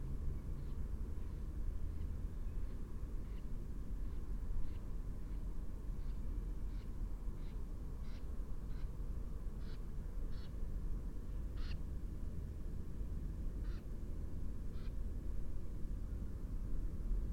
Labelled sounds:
Common Snipe (Gallinago gallinago)
- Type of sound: nocturnal flight call
- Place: Great Britain, North Yorkshire, England, United Kingdom
- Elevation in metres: 30
- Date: 2020-05-06 23:00